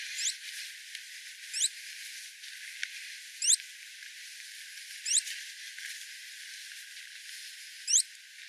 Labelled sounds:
Sharp-billed Canastero (Asthenes pyrrholeuca)
- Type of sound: call
- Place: Lo Barnechea, Santiago, Región Metropolitana, Chile
- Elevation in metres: 2300
- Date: 2024-02-03 10:00